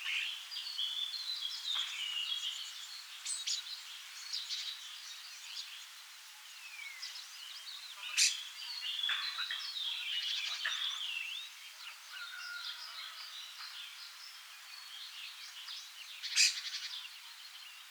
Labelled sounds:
Common Starling (Sturnus vulgaris)
- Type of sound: song